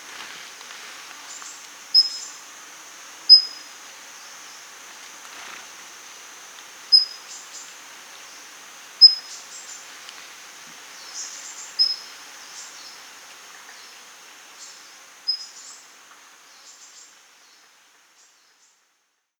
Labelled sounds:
Little Pied Flycatcher (Ficedula westermanni)